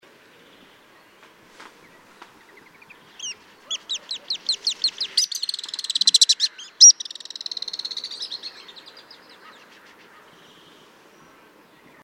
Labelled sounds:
Alpine Swift (Tachymarptis melba)
- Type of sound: flight call
- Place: Esparreguera, Baix Llobregat, Catalunya, Spain
- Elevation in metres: 240
- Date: 2020-03-29 19:30